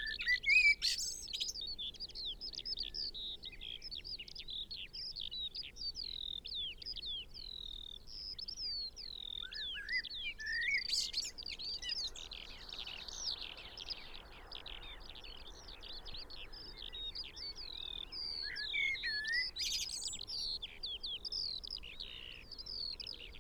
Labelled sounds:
Common Blackbird (Turdus merula)
- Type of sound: song